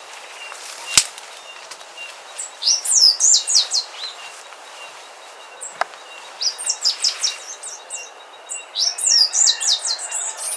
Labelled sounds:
Yellow-headed Brushfinch (Atlapetes flaviceps)
- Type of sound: song